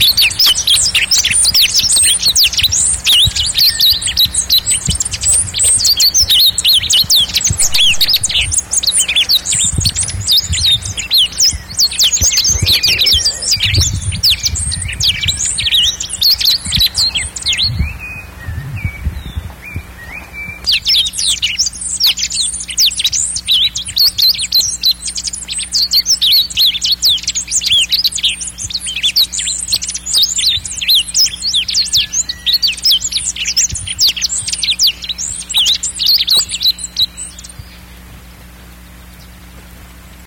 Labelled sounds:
Pale-naped Brushfinch (Atlapetes pallidinucha)
- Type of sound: song